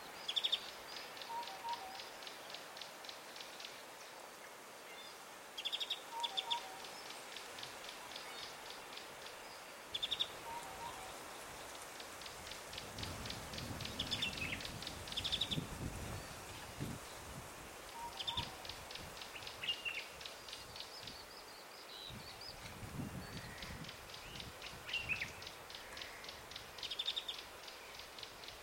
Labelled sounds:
Marico Sunbird (Cinnyris mariquensis)
- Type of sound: song
- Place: Ol Pajeta Conservancy, Laikipia, Kenya
- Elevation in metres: 1800
- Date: 2015-05-02 16:00